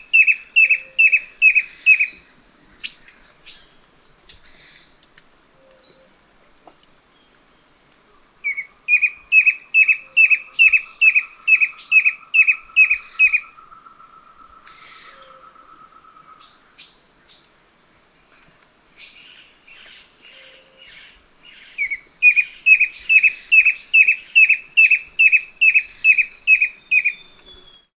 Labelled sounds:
Stripe-chested Antwren (Myrmotherula longicauda)
- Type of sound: Song